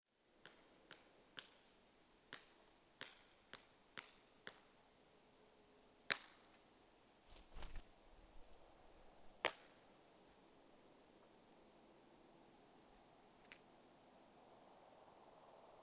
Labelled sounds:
European Nightjar (Caprimulgus europaeus)
- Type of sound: call, song, wingbeats
- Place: Mohemmet, Skallhult, Brevik Västergötland, Sweden
- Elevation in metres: 200
- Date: 2016-07-06 00:22